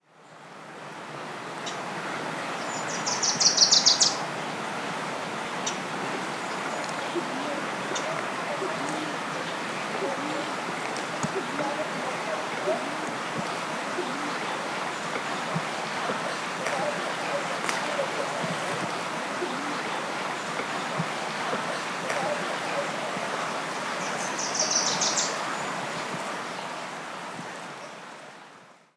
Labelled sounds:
Wilson's Warbler (Cardellina pusilla)
- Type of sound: call, song
- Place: Atascadero, California, Cerro Alto Campground, United States
- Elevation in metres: 340
- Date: 2018-04-08 17:24